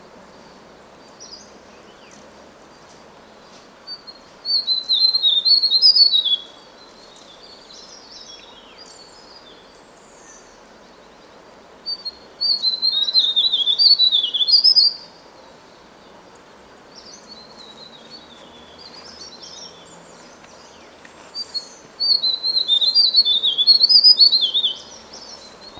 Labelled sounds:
Slaty-backed Flycatcher (Ficedula erithacus)
- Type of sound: song
- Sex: male
- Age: adult
- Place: Lulang, Xizang, China
- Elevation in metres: 2900
- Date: 2016-06-26 11:00